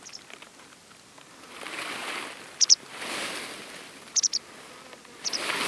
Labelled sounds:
White Wagtail (Motacilla alba)
- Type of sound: flight call
- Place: Eastern Region, Iceland
- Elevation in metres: 440
- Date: 2018-08-02 09:00